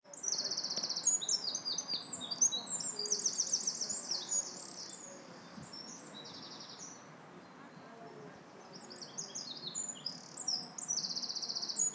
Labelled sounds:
Eurasian Wren (Troglodytes troglodytes)